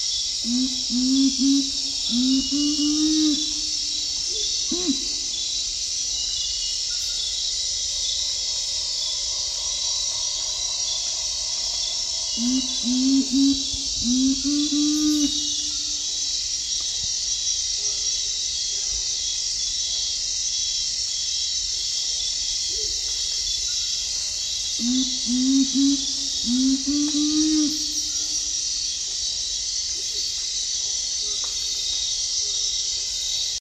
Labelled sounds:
Nocturnal Curassow (Nothocrax urumutum)
- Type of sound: song